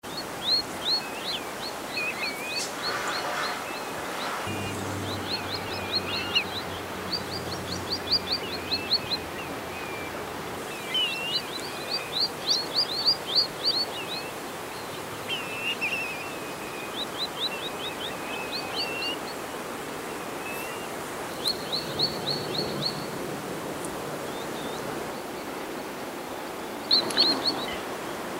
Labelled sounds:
Spotted Sandpiper (Actitis macularius)
- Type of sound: flight call
- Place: Costa del Este, Panama City, Panama
- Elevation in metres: 01
- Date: 2009-01-15